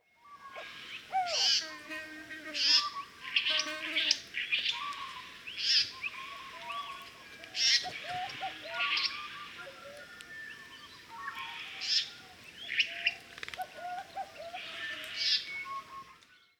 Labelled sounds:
Leaden Flycatcher (Myiagra rubecula)
- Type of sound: call
- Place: Artemis Station, Queensland, Australia
- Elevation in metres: 110
- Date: 2018-08-28 09:30